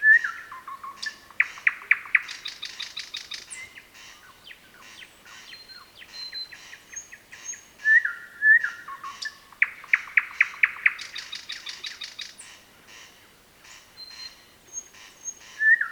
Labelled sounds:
Thrush Nightingale (Luscinia luscinia)
- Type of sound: song